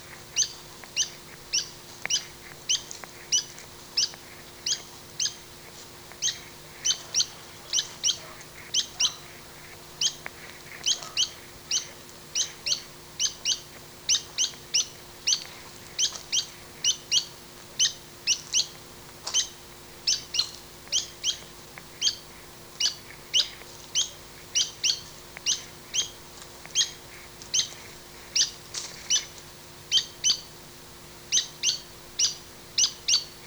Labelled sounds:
Creamy-crested Spinetail (Cranioleuca albicapilla)
- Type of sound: alarm call